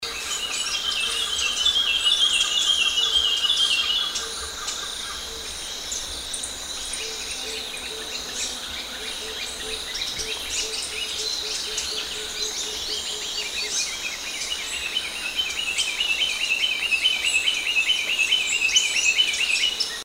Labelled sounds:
Grey Longbill (Macrosphenus concolor)
- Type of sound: song
- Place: Campo Ma'an Reserve, Cameroon
- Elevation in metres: 100
- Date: 2012-03-26
- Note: At the edge of the forest with a small bird party